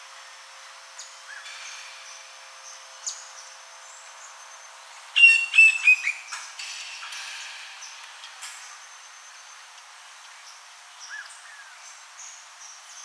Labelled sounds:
Cinnamon Woodpecker (Celeus loricatus)
- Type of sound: song